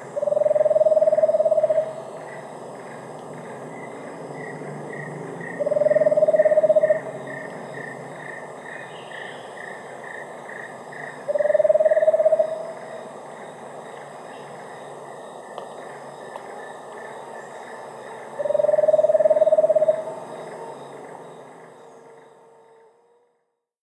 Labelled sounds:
Golden-whiskered Barbet (Psilopogon chrysopogon)